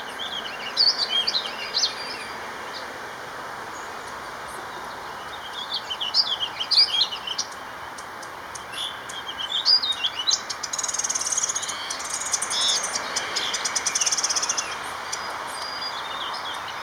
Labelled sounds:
Warbling Vireo (Vireo gilvus)